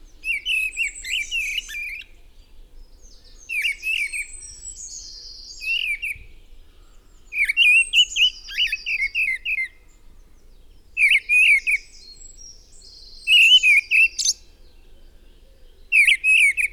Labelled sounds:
Mistle Thrush (Turdus viscivorus)
- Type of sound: song